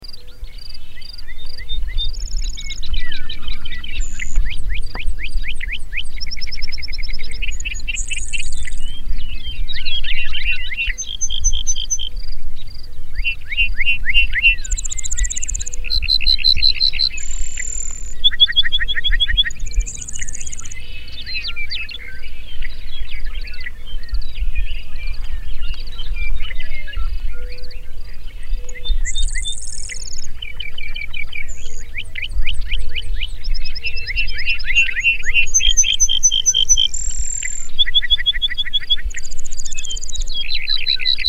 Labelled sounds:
Lark Bunting (Calamospiza melanocorys)
- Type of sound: song
- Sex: male, uncertain
- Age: adult
- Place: Roggen, Weld County, Colorado, United States
- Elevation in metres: 1500
- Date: 2018-05-25 07:00
- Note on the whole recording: Morning chorus with LBs prominent. Relatively wet grassy area amid nearby corn and wheat fields